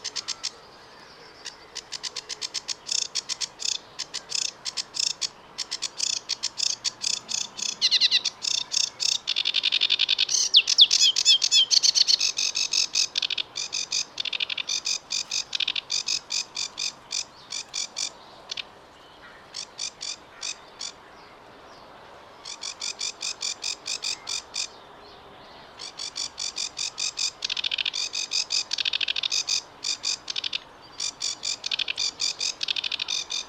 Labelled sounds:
Sedge Warbler (Acrocephalus schoenobaenus)